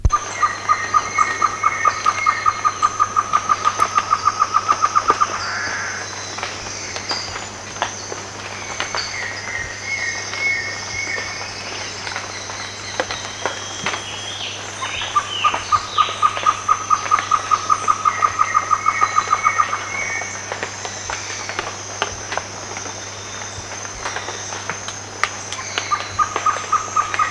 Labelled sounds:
Great Antshrike (Taraba major)
- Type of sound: song
- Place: Yasuni Research Station, Ecuador
- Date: 2001-09-27 06:30
- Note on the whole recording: Perch height 2 m. Distance to mike: 20 m. Habitat: Evergreen lowland forest, Varzea forest. Ref: EC03B173